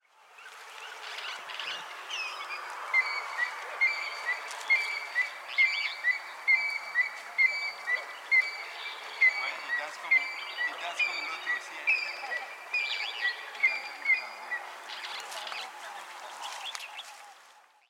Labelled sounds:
African Grey Hornbill (Lophoceros nasutus)
- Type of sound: song
- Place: Toubakouta, Foundiougne, Région de Fatick, Senegal
- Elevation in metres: 20
- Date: 2023-02-03 09:00